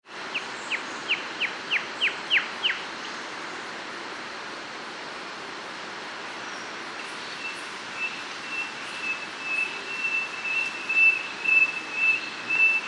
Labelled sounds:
Sclater's Whistler (Pachycephala soror)
- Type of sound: song
- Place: Arfak Mountains, Vogelkop, Papua, Indonesia
- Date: 2009-07-29